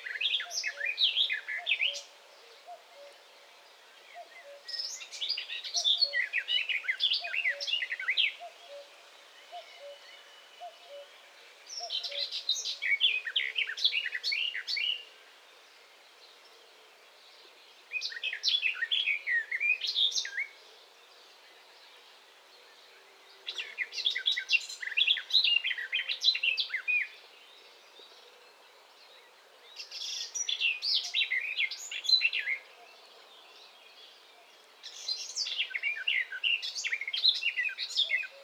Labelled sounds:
Garden Warbler (Sylvia borin)
- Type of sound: song